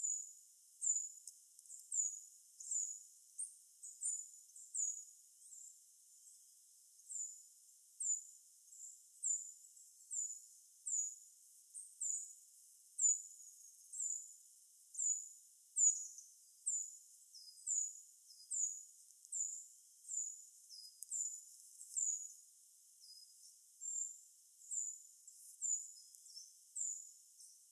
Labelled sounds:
Eurasian Treecreeper (Certhia familiaris)
- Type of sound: call